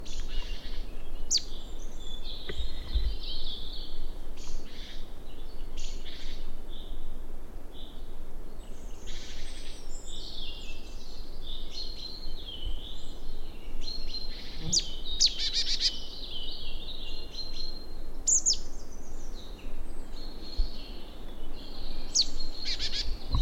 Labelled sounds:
Marsh Tit (Poecile palustris)
- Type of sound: alarm call
- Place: Gmina Goniądz (near Wólka Piaseczna), moniecki, podlaskie, Poland
- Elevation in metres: 110
- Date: 2018-04-18 19:00